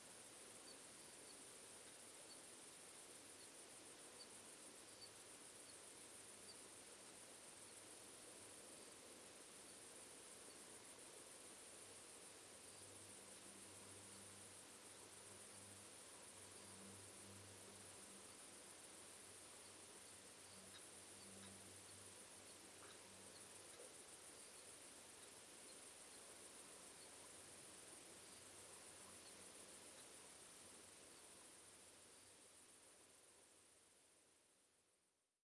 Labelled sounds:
Northern Wheatear (Oenanthe oenanthe)